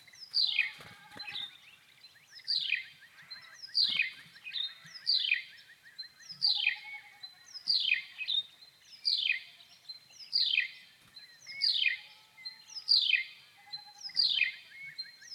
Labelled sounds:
Chirruping Wedgebill (Psophodes cristatus)
- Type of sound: song